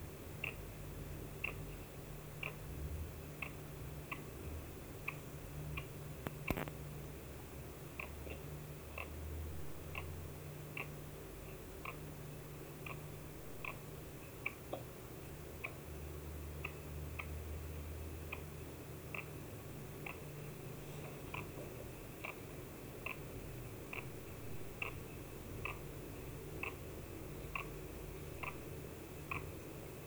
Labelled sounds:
Poecilimon inflatus